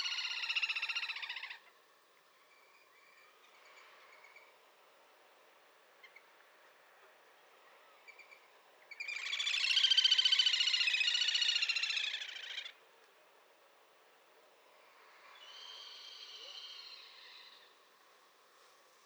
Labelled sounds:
Little Grebe (Tachybaptus ruficollis)
- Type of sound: call